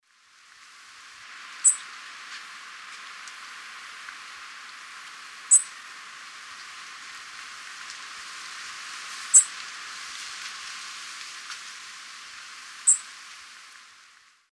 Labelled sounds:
Black-headed Hemispingus (Pseudospingus verticalis)
- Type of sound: call
- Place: Loja: Cajanuma, Ecuador
- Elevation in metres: 2750